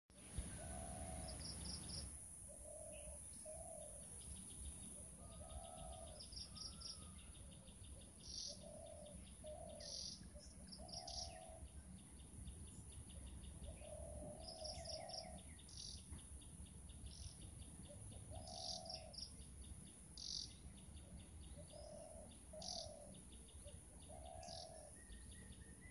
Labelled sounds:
Taiga Flycatcher (Ficedula albicilla)
- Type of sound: call
- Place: IIT Guwahati Helipad (near Guwahati), Kamrup, Assam, India
- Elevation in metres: 60
- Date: 2018-05-18 07:00
- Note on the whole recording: Seen generally during winter. Male are elusive as the orange marking above the throat in males are variable during winter hence sexual diamorphism is difficult to find in taiga flycatcher